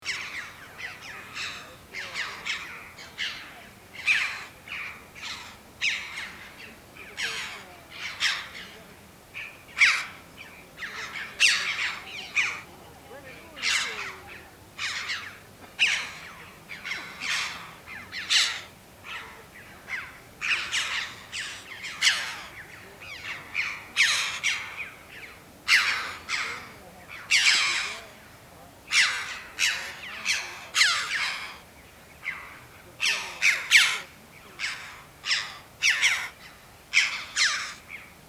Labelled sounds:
Red-billed Chough (Pyrrhocorax pyrrhocorax)
- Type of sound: flight call
- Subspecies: erythroramphos
- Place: Marseille, Bouches-du-Rhone, Provence-Alpes-Côte d'Azur, France
- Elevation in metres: 460
- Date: 2013-03-10 16:00
- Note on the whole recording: Zoom H2 + internal mics - High-pass filter and amplification with Audacity